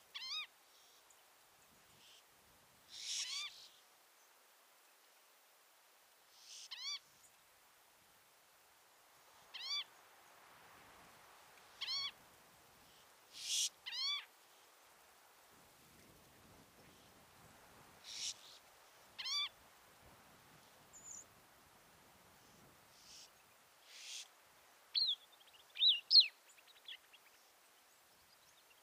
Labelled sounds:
Green-tailed Towhee (Pipilo chlorurus)